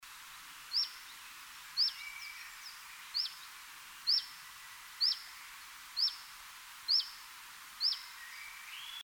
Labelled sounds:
Common Chiffchaff (Phylloscopus collybita)
- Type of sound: call
- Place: Meadow Nannhofen, Oberbayern, Bayern, Germany
- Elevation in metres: 550
- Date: 2017-04-29 18:00